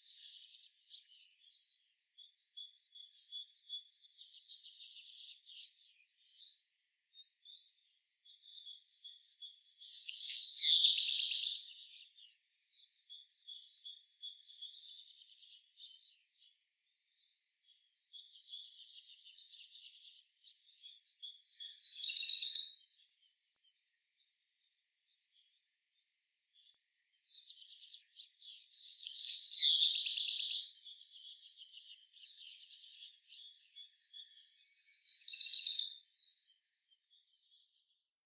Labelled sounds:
Black Redstart (Phoenicurus ochruros)
- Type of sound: song